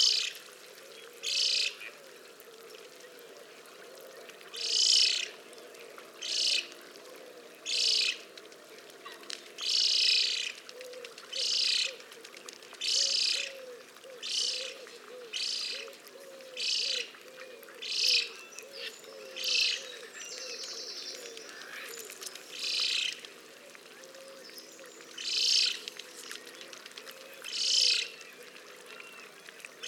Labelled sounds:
Eurasian Spoonbill (Platalea leucorodia)
- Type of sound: call